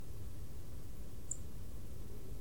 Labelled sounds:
Song Thrush (Turdus philomelos)
- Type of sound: flight call, nocturnal flight call
- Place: Great Britain (near Hunmanby), North Yorkshire, England, United Kingdom
- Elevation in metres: 60
- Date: 2020-09-29 01:13